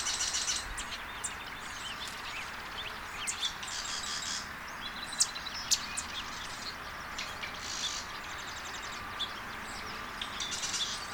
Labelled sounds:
American Yellow Warbler (Setophaga aestiva)